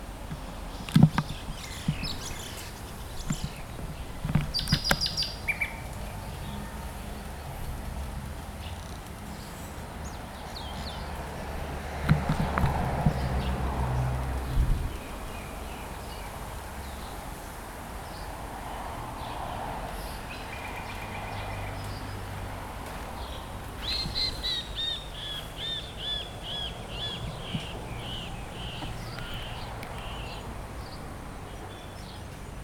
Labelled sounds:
Common Myna (Acridotheres tristis)
- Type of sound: song
- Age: adult
- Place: Tebakor, Port Vila, Vanuatu
- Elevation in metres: 40
- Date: 2020-11-30 07:45